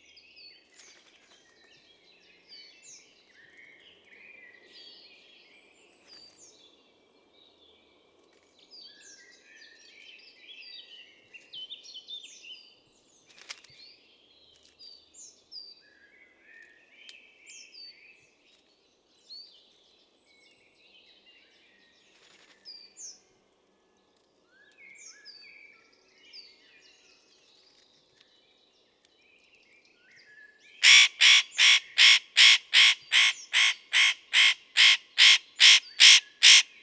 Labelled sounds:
Spotted Nutcracker (Nucifraga caryocatactes)
- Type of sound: call